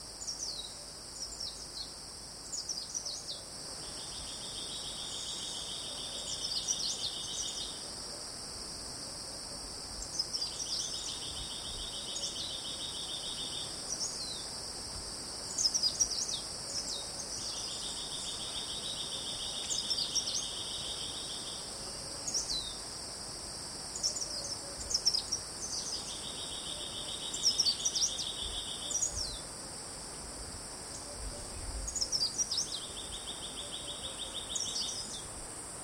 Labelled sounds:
Mountain Leaf Warbler (Phylloscopus trivirgatus)
- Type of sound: song